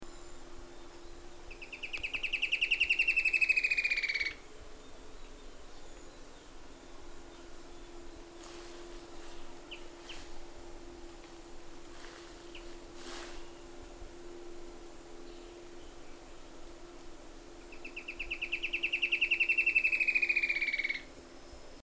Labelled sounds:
Leaden Antwren (Myrmotherula assimilis)
- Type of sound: song
- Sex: male
- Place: Oriximiná, State of Pará, Brazil
- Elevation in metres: 20
- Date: 2020-11-14 08:30